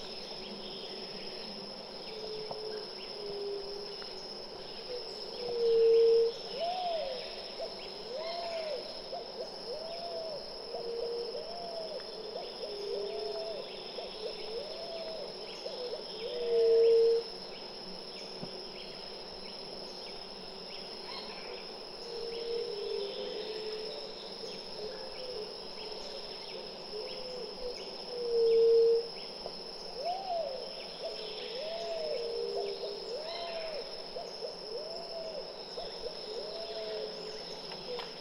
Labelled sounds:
Pale-vented Pigeon (Patagioenas cayennensis)
- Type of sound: song